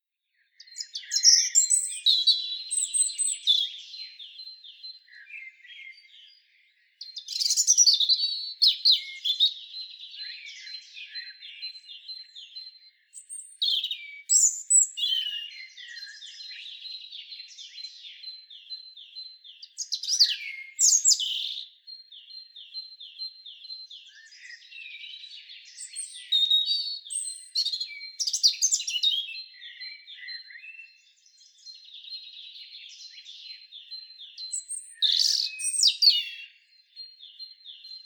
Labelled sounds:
European Robin (Erithacus rubecula)
- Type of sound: song
- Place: Essen-Werden, Ruhrgebiet, Nordrhein-Westfalen, Germany
- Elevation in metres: 90
- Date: 2016-05-21 05:08